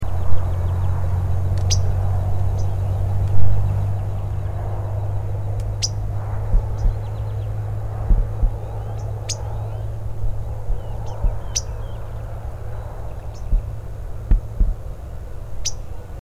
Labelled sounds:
Northern Waterthrush (Parkesia noveboracensis)
- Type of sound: call
- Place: Veracruz, Mexico
- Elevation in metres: 0
- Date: 2013-01-23 08:00